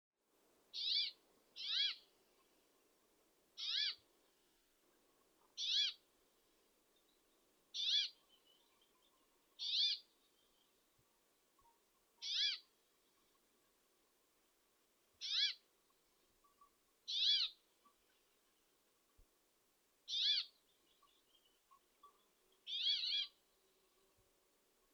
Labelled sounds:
Brambling (Fringilla montifringilla)
- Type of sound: call
- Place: Folldal, Hedmark, Norway
- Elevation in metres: 900
- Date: 2018-06-26 11:14